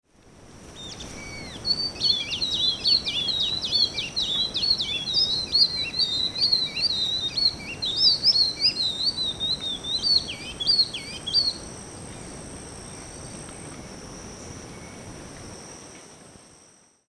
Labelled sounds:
Tropical Gnatcatcher (Polioptila plumbea)
- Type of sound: song
- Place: Roura, crique Nancibo, French Guiana
- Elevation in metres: 40
- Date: 2011-10-21